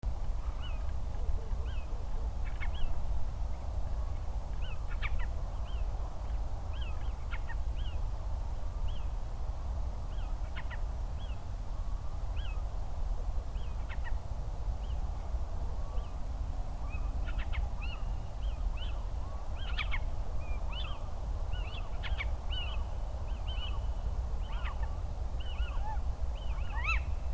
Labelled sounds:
Little Owl (Athene noctua)
- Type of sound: call
- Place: espartinas, sevilla, andalucía, Spain
- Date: 2017-03-14